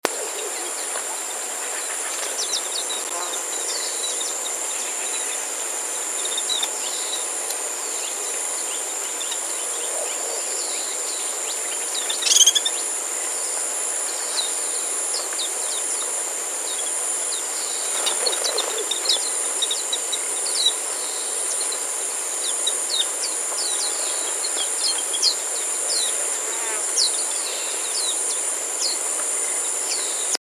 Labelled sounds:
Swinhoe's White-eye (Zosterops simplex)
- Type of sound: call
- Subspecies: salvadorii
- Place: near Desa Kahyapu, Enggano, North Bengkulu, Bengkulu, Indonesia
- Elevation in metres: 20
- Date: 2009-02-10 09:30
- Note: Previously uploaded on Project Avocet as AV3495